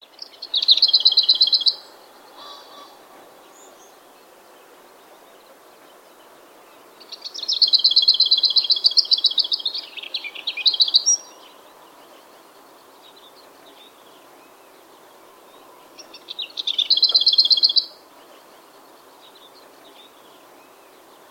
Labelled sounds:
Lesser Whitethroat (Curruca curruca)
- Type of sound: song
- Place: Mietoistenlahti, Mynämäki, Southwest Finland, Finland
- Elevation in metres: 0
- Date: 2010-06-20 07:00